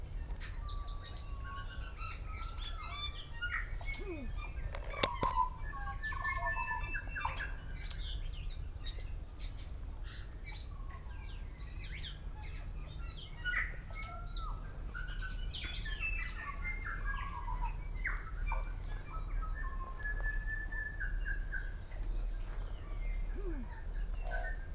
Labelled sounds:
New Zealand Pigeon (Hemiphaga novaeseelandiae)
- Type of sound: call
- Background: Tui (Prosthemadera novaeseelandiae)
- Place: Tiritiri Matangi Island, New Zealand
- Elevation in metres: 60
- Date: 2015-08-27 13:00